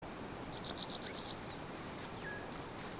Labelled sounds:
Rufous-bellied Euphonia (Euphonia rufiventris)
- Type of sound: song
- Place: Miraflores, Piamonte, Cauca, Colombia
- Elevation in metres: 300
- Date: 2016-08-06 17:00
- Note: Bird singing in late afternoon from dead twigs at the very top of a tall tree at the edge of a clearing on a steep slope in lower foothill forest